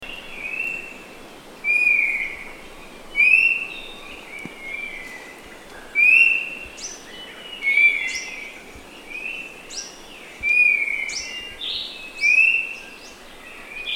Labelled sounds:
White-chested Alethe (Chamaetylas fuelleborni)
- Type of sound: song
- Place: Chowo Forest patch, Nyika NP, Zambia
- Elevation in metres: 2200
- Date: 2015-12-01 07:32
- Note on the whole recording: Probably one is the same bird as on XC312011